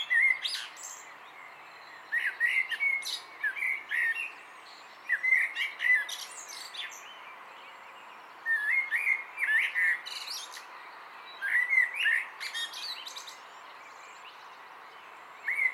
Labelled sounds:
Common Blackbird (Turdus merula)
- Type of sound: song